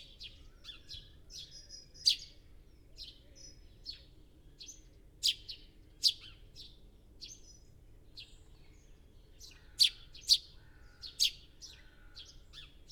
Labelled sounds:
Eurasian Tree Sparrow (Passer montanus)
- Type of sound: call